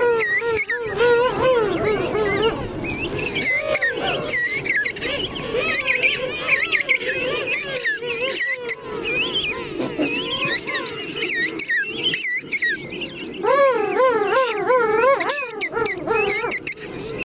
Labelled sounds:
King Penguin (Aptenodytes patagonicus)
- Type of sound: call